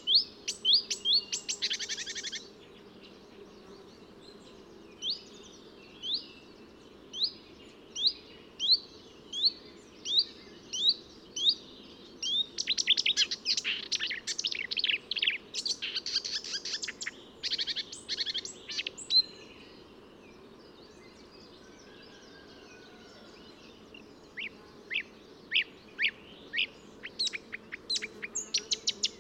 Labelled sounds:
Marsh Warbler (Acrocephalus palustris)
- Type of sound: song